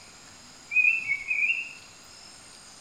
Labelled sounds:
Rusty-breasted Cuckoo (Cacomantis sepulcralis)
- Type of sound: subsong
- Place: Tambon Phukhao Thong, Amphoe Sukhirin, Chang Wat Narathiwat, Thailand
- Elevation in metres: 180
- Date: 2021-04-08 17:00